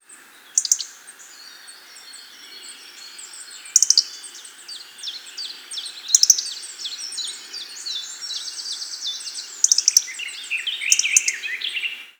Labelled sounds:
European Robin (Erithacus rubecula)
- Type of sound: alarm call
- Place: East Hertfordshire District (near Brickendon), Hertfordshire, England, United Kingdom
- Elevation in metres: 100
- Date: 2023-06-12 05:50